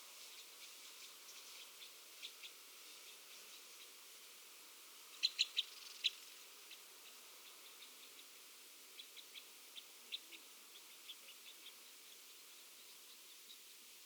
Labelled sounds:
Two-barred Crossbill (Loxia leucoptera)